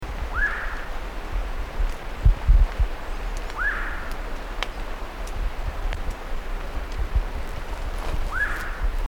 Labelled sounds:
Turquoise Jay (Cyanolyca turcosa)
- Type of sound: call
- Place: Reserva Tapichalaca, Valladolid, Zamora-Chinchipe, Ecuador
- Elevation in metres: 2500
- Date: 2005-04-04 10:00